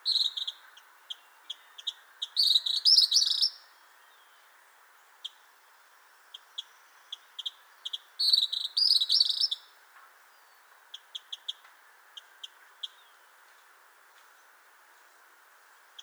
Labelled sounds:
Tropical Kingbird (Tyrannus melancholicus)